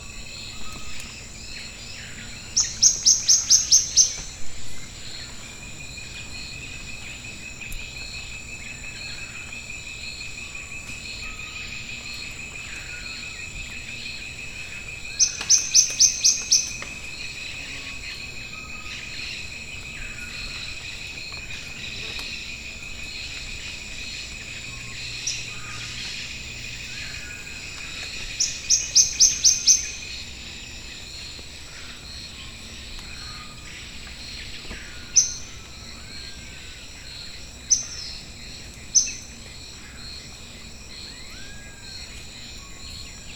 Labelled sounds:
Plain Xenops (Xenops minutus)
- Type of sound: song
- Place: Los Indios, Pando, BO, Bolivia
- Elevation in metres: 150
- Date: 2005-10-10 08:21
- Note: track T129. Habitat: Tall riverine forest. Weather: Clear, humid. Perch height: 4m. Distance to observer: 10m. Id-ed by: Sight. Sex of main vocalizer: ?. Number vocalizing: 1